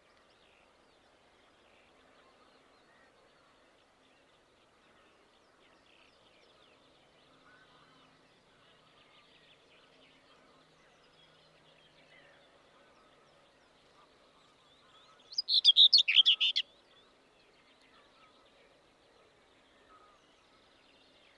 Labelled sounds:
Common Whitethroat (Curruca communis)